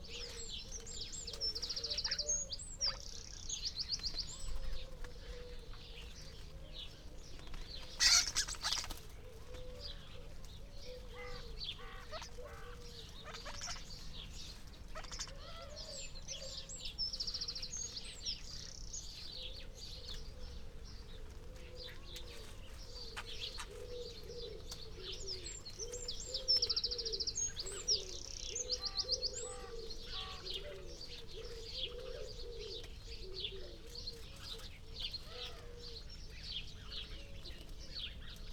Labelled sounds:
Common Starling (Sturnus vulgaris)
- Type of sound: call